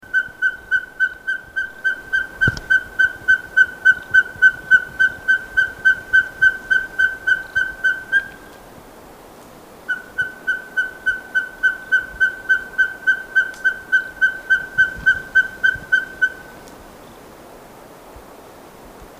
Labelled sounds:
Austral Pygmy Owl (Glaucidium nana)
- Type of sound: song
- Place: Altos de Lircay NP, Chile
- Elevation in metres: 1200